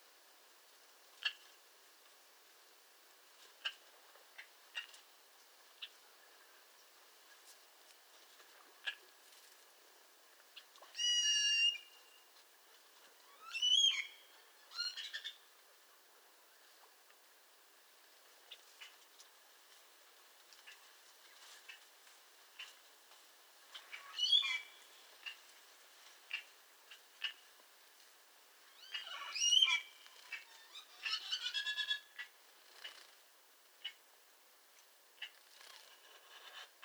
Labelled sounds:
Great-tailed Grackle (Quiscalus mexicanus)